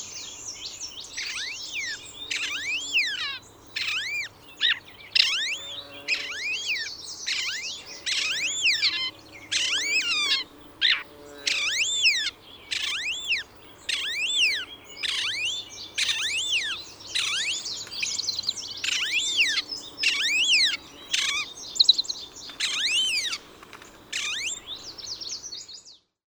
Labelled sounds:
Grey Catbird (Dumetella carolinensis)
- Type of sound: song